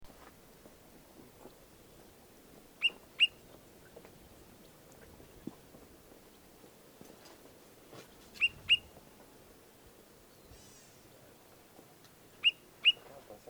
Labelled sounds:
Greater Pewee (Contopus pertinax)
- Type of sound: call
- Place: Sonora, Mexico
- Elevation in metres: 550
- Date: 2013-12-14 08:30
- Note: Calling from an exposed snag in an arroyo